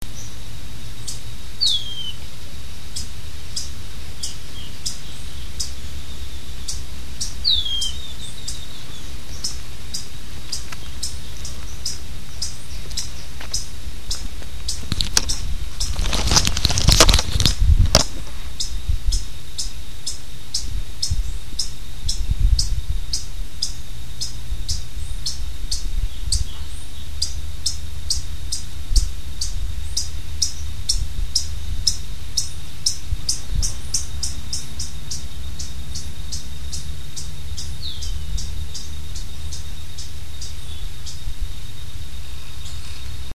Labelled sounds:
Moustached Brushfinch (Atlapetes albofrenatus)
- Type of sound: call
- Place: Ocaña, Agua de la Virgen, Cerro de la virgen, Norte de Santander, Colombia
- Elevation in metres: 1600